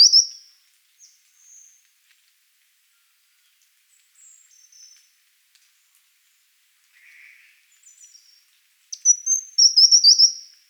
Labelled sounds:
Taiwan Cupwing (Pnoepyga formosana)
- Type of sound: song